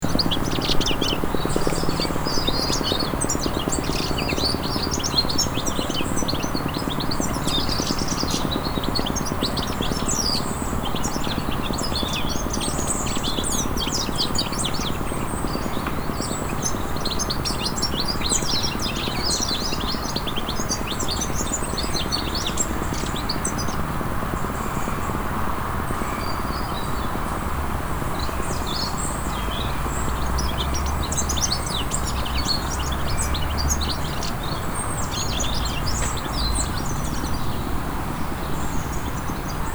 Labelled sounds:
European Goldfinch (Carduelis carduelis)
- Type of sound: song
- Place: Cromvliet, Rijswijk, ZH, Netherlands
- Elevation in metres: 2
- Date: 2009-11-21 14:00